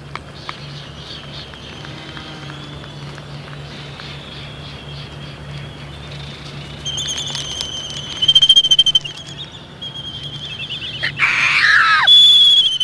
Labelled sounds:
Laysan Albatross (Phoebastria immutabilis)